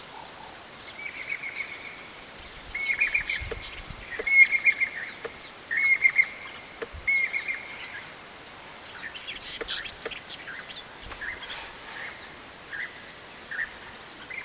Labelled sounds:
Jacobin Cuckoo (Clamator jacobinus)
- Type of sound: call
- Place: Graaff-Reinet, Western District, Eastern Cape, South Africa
- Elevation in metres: 1000
- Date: 2018-01-02 10:30